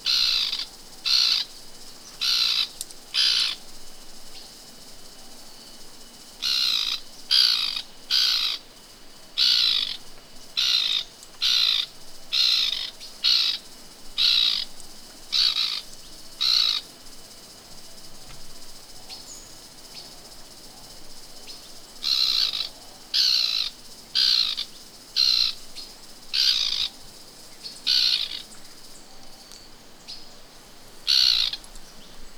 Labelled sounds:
Dusky Antbird (Cercomacroides tyrannina)